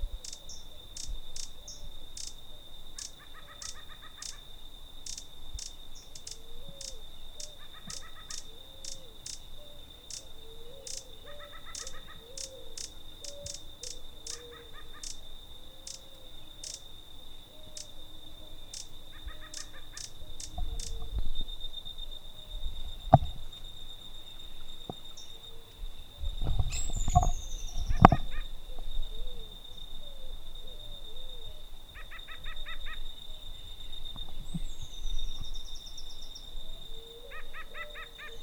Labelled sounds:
Glittering-throated Emerald (Chionomesa fimbriata)